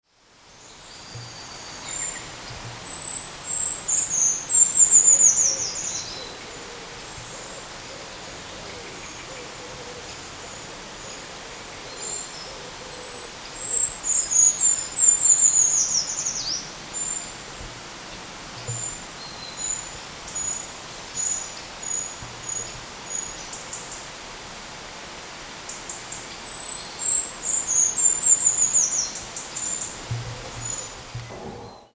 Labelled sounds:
Eurasian Treecreeper (Certhia familiaris)
- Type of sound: song
- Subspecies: familiaris
- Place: Old Woking, Surrey, England, United Kingdom
- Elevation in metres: 15
- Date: 2009-07-25